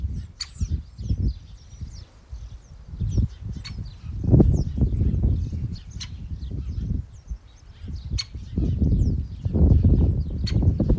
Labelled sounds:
Great Spotted Woodpecker (Dendrocopos major)
- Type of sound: call
- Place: Shop (near Virkie), Shetland Islands, Scotland, United Kingdom
- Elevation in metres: 30
- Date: 2023-08-23 11:00